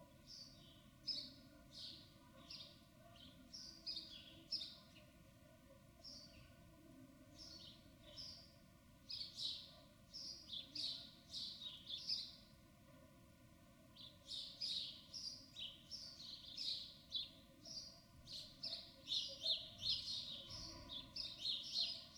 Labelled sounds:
House Sparrow (Passer domesticus)